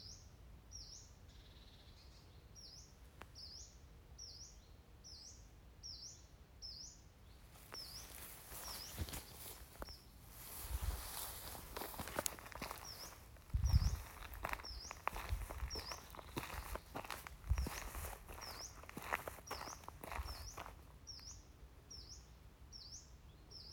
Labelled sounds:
Yellow-browed Warbler (Phylloscopus inornatus)
- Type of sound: call